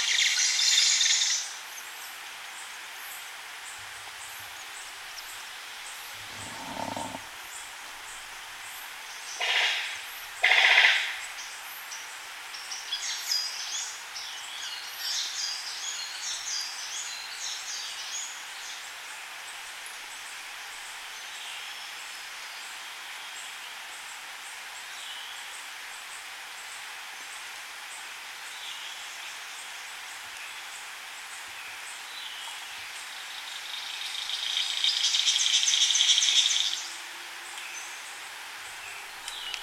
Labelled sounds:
King of Saxony Bird-of-paradise (Pteridophora alberti)
- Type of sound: song